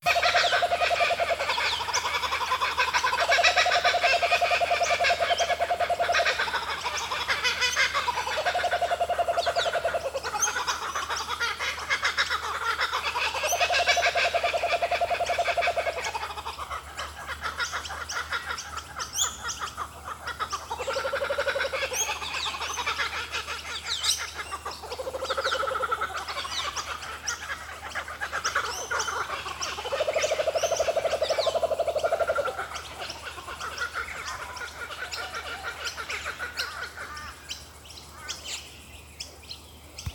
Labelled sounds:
Laughing Kookaburra (Dacelo novaeguineae)
- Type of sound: call
- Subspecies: novaeguineae
- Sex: female, male
- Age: adult
- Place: Aspley, Brisbane City, Queensland, Australia
- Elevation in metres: 30
- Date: 2020-09-17 09:29
- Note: pair vocalising